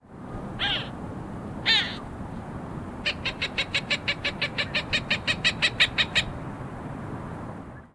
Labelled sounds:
Cooper's Hawk (Accipiter cooperii)
- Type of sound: call
- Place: Powderhorn Park, Minneapolis, Hennepin, Minnesota, United States
- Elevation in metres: 250
- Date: 2011-03-31 14:49
- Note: Calling from ~20m directly above me in a large Cottonwood tree in an urban park